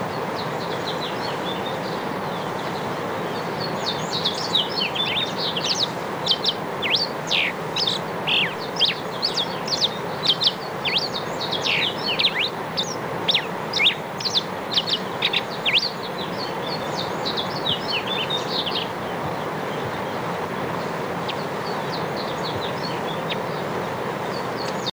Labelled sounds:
Black-and-chestnut Warbling Finch (Poospiza whitii)
- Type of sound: song